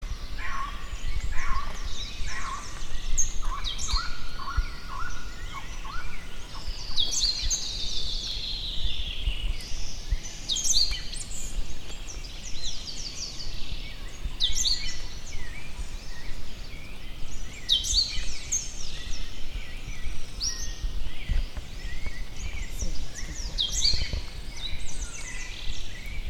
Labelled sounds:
Long-tailed Wood Partridge (Dendrortyx macroura)
- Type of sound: song
- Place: Omiltemi, Guerrero, Mexico
- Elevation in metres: 2500
- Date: 2013-05-13 06:30